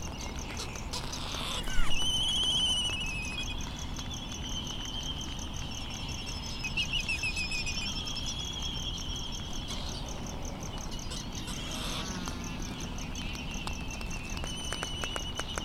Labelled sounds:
Laysan Albatross (Phoebastria immutabilis)